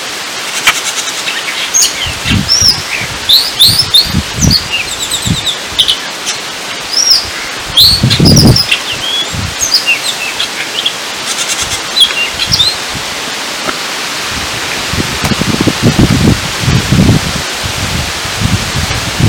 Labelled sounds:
Epaulet Oriole (Icterus cayanensis)
- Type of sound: song